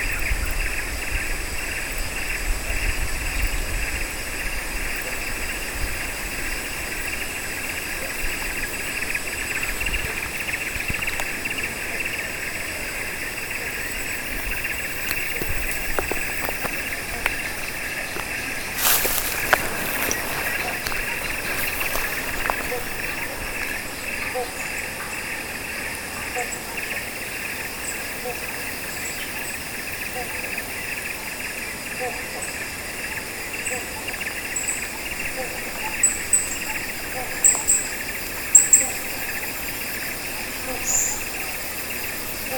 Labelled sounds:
Rhinoceros Hornbill (Buceros rhinoceros)
- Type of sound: call